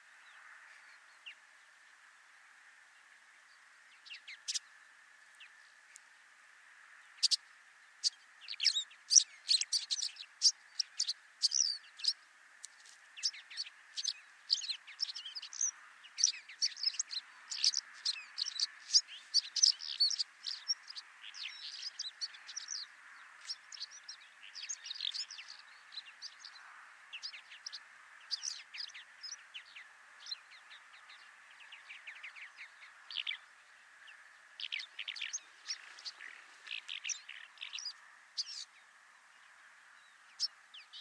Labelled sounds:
Rufous-necked Snowfinch (Pyrgilauda ruficollis)
- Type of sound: song